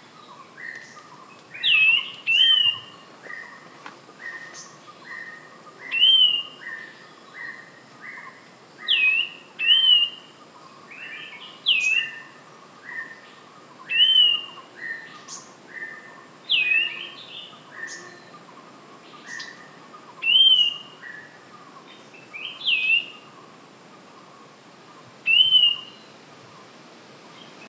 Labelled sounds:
Streaked Wren-Babbler (Gypsophila brevicaudata)
- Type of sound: call